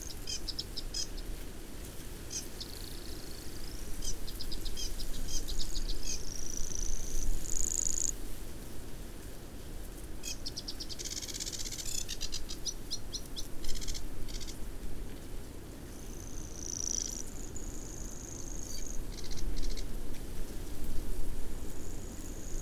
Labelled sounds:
Common Grasshopper Warbler (Locustella naevia)
- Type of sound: song